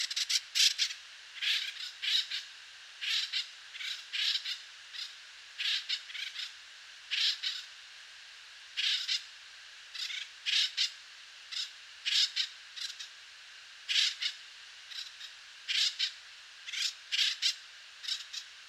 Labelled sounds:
Acorn Woodpecker (Melanerpes formicivorus)
- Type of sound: song
- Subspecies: formicivorus
- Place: Аројо Секо, Xico, Veracruz, Mexico
- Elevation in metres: 1400
- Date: 2021-01-14 07:00